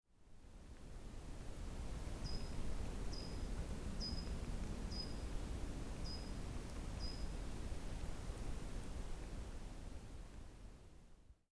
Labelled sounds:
Short-toed Treecreeper (Certhia brachydactyla)
- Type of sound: call
- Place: Naturpark Stromberg-Heuchelberg, Baden-Württemberg, Germany
- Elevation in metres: 260
- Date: 2016-01-17
- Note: Deciduous forest, early afternoon